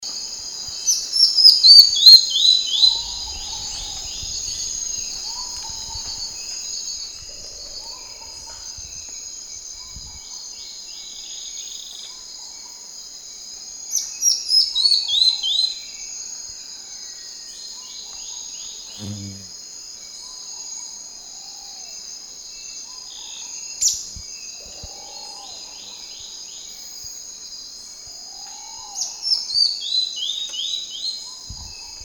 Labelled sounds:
Dusky Leaftosser (Sclerurus obscurior)
- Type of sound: call, somg and calls
- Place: Rio Canande Reserve, Esmeraldas, along Votrosa Road, Ecuador
- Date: 2009-07-05 07:00